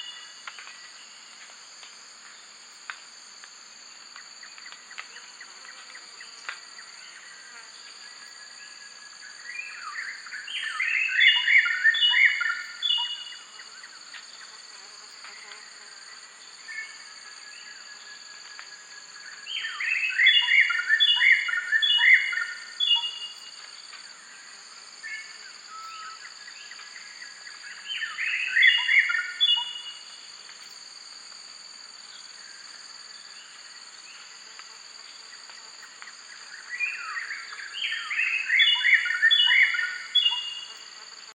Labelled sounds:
Greater Racket-tailed Drongo (Dicrurus paradiseus)
- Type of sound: song